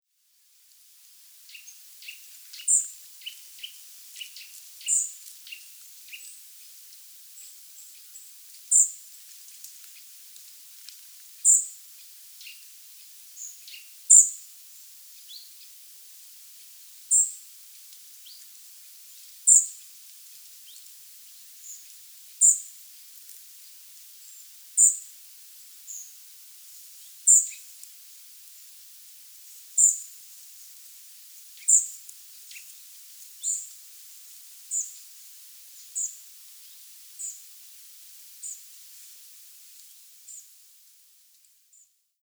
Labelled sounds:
Spotted Flycatcher (Muscicapa striata)
- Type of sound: call
- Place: Naturpark Stromberg-Heuchelberg, Baden-Württemberg, Germany
- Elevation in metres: 220
- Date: 2014-08-11
- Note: Morning in deciduous forest, mix of sun and clouds, windy